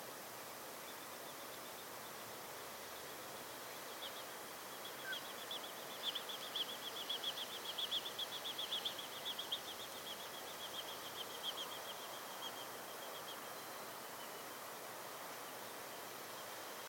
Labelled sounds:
Common Scoter (Melanitta nigra)
- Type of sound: nocturnal flight call
- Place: Bremerhaven, Bremen, Germany
- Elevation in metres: 10
- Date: 2024-02-20 04:39
- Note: Wing beats similar to XC840972, and one call is also on the recording (5th second)